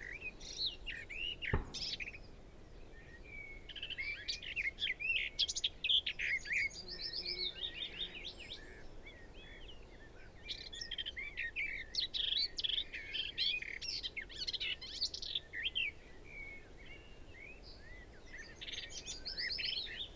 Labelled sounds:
Garden Warbler (Sylvia borin)
- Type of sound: song